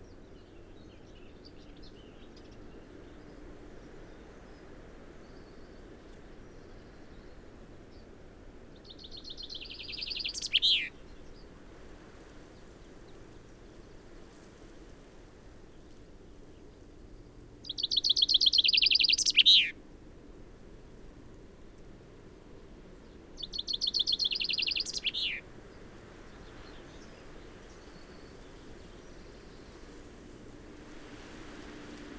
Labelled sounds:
Common Chaffinch (Fringilla coelebs)
- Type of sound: song